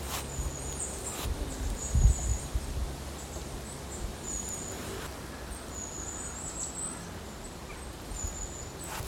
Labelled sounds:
Goldcrest (Regulus regulus)
- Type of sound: call
- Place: Ham Wall RSPB, Somerset, England, United Kingdom
- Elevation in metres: 0
- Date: 2022-10-09 12:21